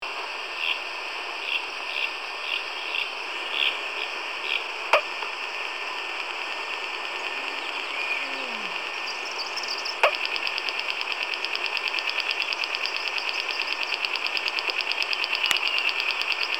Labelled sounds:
Brown Bush Warbler (Locustella luteoventris)
- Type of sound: call
- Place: Lay Shi, Hkamti, Sagaing Region, Myanmar
- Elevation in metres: 1300
- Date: 2012-03-12 10:00